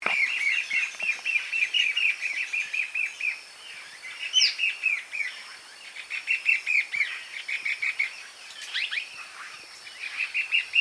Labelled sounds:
Silvery-flanked Antwren (Myrmotherula luctuosa)
- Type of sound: call, song
- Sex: female, male
- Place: Reserva Ecológica de Guapi Açu (REGUA), RJ, Brazil
- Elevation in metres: 30
- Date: 2017-08-23 11:00
- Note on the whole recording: Both male and female singing from secondary forest near edge of wetland, about 20ft away. Female is the first one to sing in the recording, not sure after that